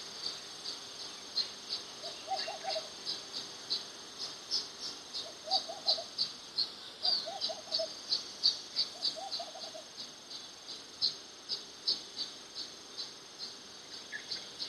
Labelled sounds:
Laughing Dove (Spilopelia senegalensis)